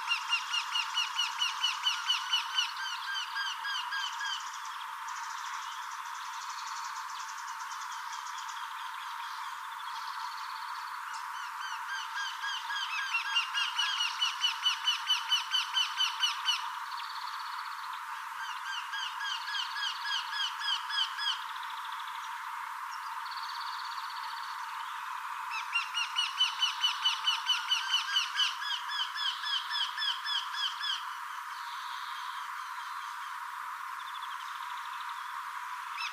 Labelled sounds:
Eurasian Wryneck (Jynx torquilla)
- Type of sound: song